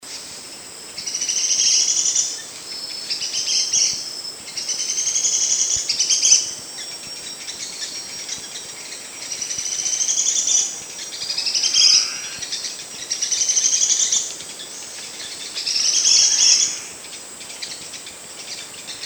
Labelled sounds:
Buff-rumped Woodpecker (Meiglyptes tristis)
- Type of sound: call
- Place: Jelebu District (near Simpang Pertang), Negeri Sembilan, Malaysia
- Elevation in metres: 130
- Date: 1984-08-02 12:10
- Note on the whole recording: 4 birds in lower storey in swampy, secondary forest. Thunderstorm in distance